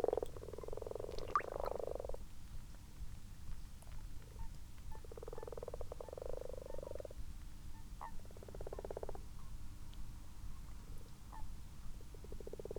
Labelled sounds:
Common Frog (Rana temporaria)
- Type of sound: advertisement call